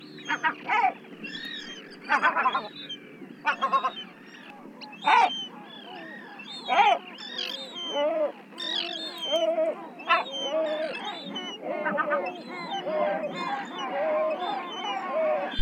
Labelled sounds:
Great Black-backed Gull (Larus marinus)
- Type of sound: Call
- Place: South Beach, Chatham, Barnstable County, Massachusetts, United States
- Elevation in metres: 0
- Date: 2010-08-07
- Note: Calls given in flight overhead by 3 birds, and then at the end part of a flock of ~30 birds started long calling